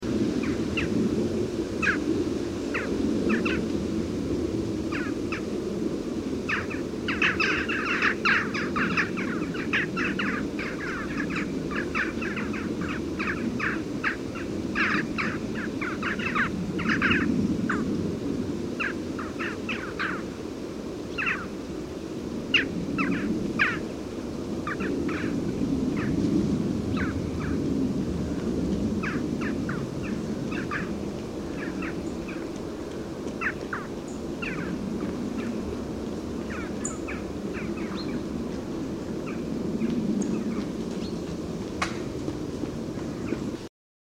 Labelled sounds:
Western Jackdaw (Coloeus monedula)
- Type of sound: flight call
- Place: Meyzieu, Rhône, Auvergne-Rhône-Alpes, France
- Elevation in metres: 190
- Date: 2019-01-06 08:30
- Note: Groupe d'une vingtaine d'individus